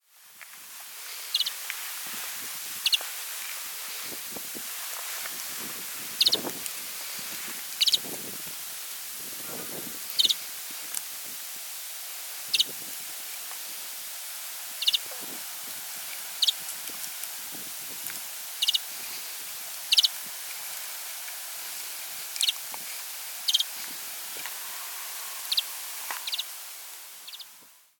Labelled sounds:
Desert Sparrow (Passer simplex)
- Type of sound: call
- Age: adult
- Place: Erg Chebbi, Morocco
- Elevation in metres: 750
- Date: 2019-10-11 12:30